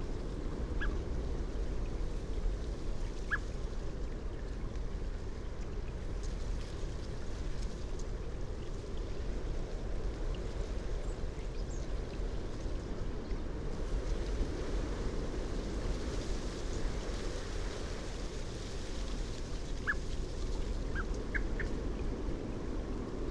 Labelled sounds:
Common Blackbird (Turdus merula)